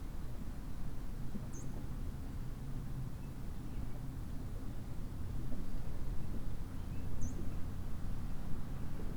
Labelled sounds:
Chipping Sparrow (Spizella passerina)
- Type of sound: nocturnal flight call
- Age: adult
- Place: Municipality Of Leamington (near Wheatley), Essex County, Ontario, Canada
- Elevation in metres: 180
- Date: 2023-05-08 05:23